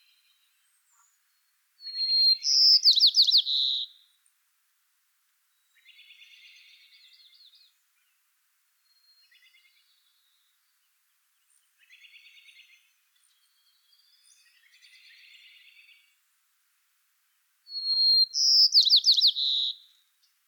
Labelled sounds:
White-crowned Sparrow (Zonotrichia leucophrys)
- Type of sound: song